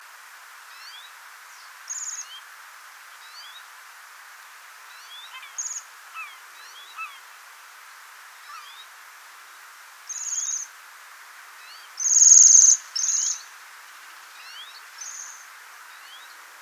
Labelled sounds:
Bohemian Waxwing (Bombycilla garrulus)
- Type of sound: call
- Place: Straumsbukta SNI, Norway
- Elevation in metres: 10
- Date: 2017-08-16 02:30
- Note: Zoom H5 Telinga Pro-x stereo